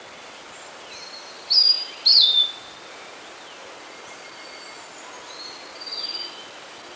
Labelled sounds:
Steere's Liocichla (Liocichla steerii)
- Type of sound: song
- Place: Xitou, Taiwan
- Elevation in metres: 1100
- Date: 1983-03-27 08:00
- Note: In tall bamboo at edge of conier forest above the village